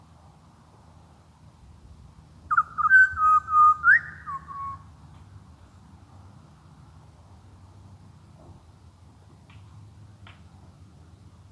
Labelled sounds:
Pied Butcherbird (Cracticus nigrogularis)
- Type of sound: dawn song
- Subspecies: nigrogularis
- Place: Aspley, Brisbane City, Queensland, Australia
- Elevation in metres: 30
- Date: 2020-09-15 04:07